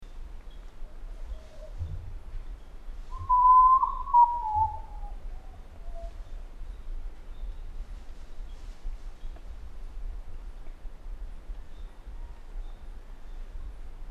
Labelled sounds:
Common Potoo (Nyctibius griseus)
- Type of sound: song
- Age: adult
- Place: Mindo, Pichincha, Ecuador
- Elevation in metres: 2050
- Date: 2020-02-04 05:00